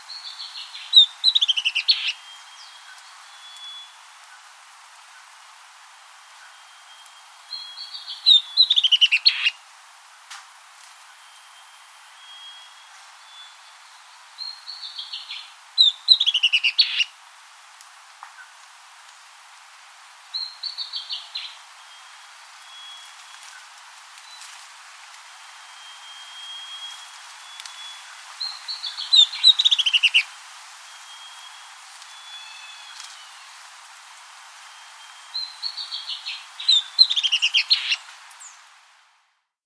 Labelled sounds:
Bertoni's Antbird (Drymophila rubricollis)
- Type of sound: song
- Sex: female
- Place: Macaé de Cima, Nova Friburgo, RJ, Brazil
- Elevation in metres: 950
- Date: 2015-09-01 11:00